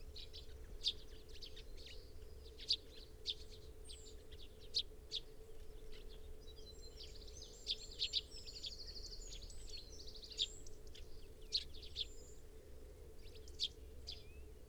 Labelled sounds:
Eurasian Tree Sparrow (Passer montanus)
- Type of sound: call, flight call
- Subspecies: montanus
- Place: Ryedale District (near West Lutton), North Yorkshire, England, United Kingdom
- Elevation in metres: 120
- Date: 2022-07-10 05:45